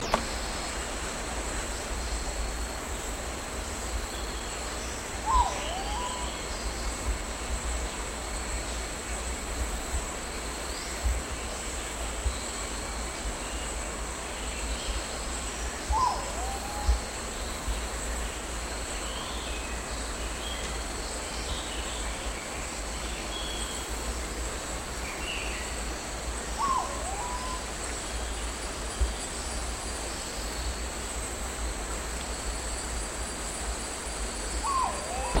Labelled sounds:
Hose's Broadbill (Calyptomena hosii)
- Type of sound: song
- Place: Sabah; Poring Hot Springs, couple of hundred m above the canopy walk, Malaysia
- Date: 2002-10-03
- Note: Previously published on AVoCet as AV4906. Certainty: 100%. ID determined by: seen well. GPS: xeno-canto